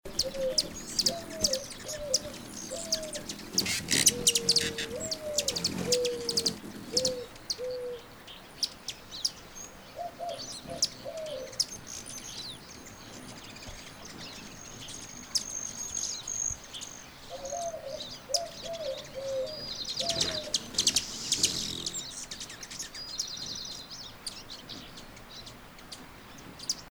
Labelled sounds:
Broad-tailed Hummingbird (Selasphorus platycercus)
- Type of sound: call
- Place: Portal, Arizona, United States
- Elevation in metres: 1400
- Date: 2013-04-18 07:00
- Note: calls from two different Broad-tailed, first a female then sub-adult male as reaction, including interaction rasp